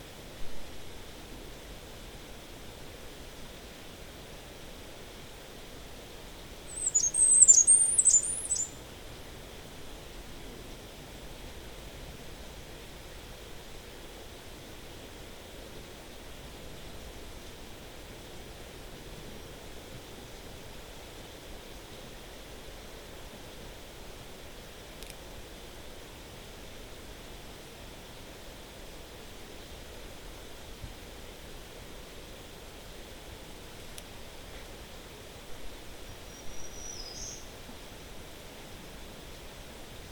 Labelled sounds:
Blackburnian Warbler (Setophaga fusca)
- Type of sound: song